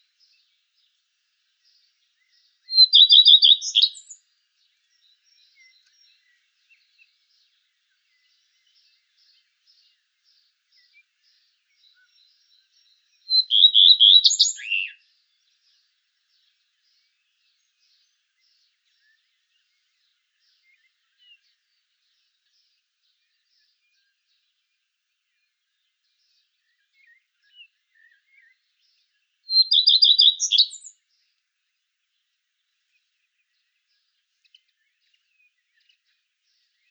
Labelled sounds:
Common Redstart (Phoenicurus phoenicurus)
- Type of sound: song